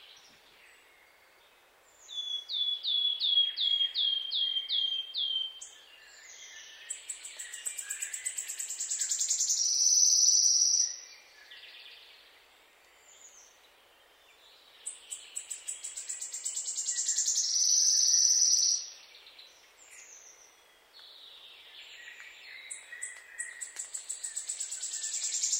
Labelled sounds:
Wood Warbler (Phylloscopus sibilatrix)
- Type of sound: song